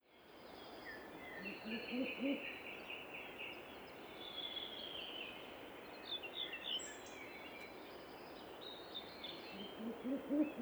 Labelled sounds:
Ural Owl (Strix uralensis)
- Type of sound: call, song
- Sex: male
- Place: Umeå stad, Västerbottens län, Sweden
- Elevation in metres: 10
- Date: 2018-05-10 22:00